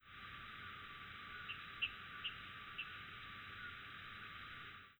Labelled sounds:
Water Rail (Rallus aquaticus)
- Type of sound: nocturnal flight call
- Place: Kisa Kulla (near Kisa), Kinda Municipality, Östergötlands län, Sweden
- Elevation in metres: 130
- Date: 2020-04-05 02:30